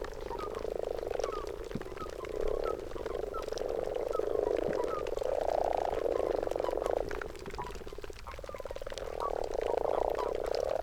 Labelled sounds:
Common Frog (Rana temporaria)
- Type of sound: advertisement call